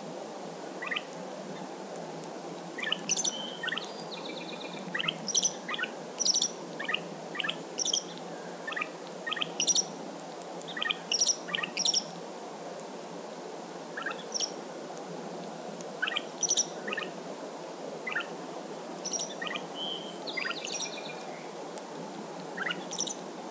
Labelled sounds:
Northern Shrike (Lanius borealis)